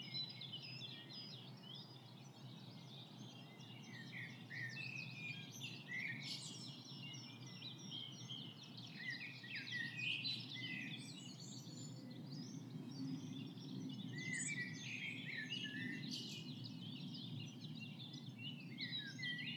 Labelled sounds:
Common Blackbird (Turdus merula)
- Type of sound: song